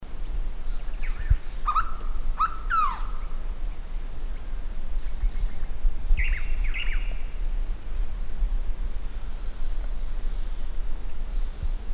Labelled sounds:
Hooded Berryeater (Carpornis cucullata)
- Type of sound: song
- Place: Brazil Parque Estadual Intervales, SP, Brazil
- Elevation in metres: 800
- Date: 2008-04-08 09:19